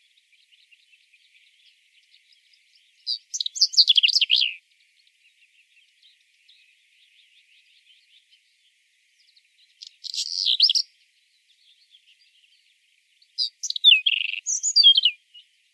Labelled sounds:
Whinchat (Saxicola rubetra)
- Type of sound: song